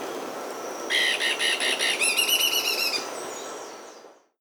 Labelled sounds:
Panamanian Flycatcher (Myiarchus panamensis)
- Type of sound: call
- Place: Ancón (near Panama City), Panama, Panama
- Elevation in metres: 20
- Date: 2019-01-30 17:30